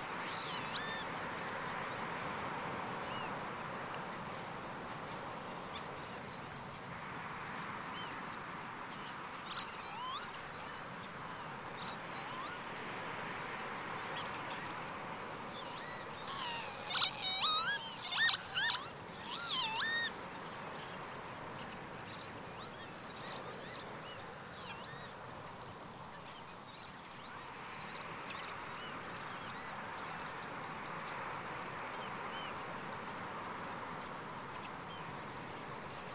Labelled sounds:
Northern Lapwing (Vanellus vanellus)
- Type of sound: nocturnal flight call